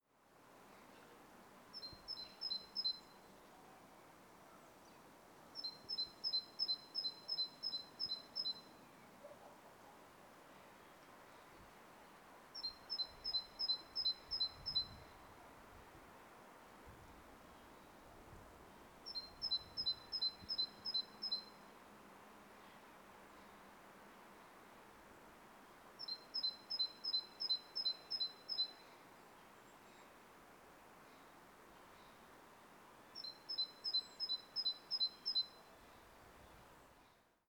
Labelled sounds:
Great Tit (Parus major)
- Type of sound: song
- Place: Warszawa, Warszawa, mazowieckie, Poland
- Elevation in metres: 80
- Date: 2020-03-17 12:00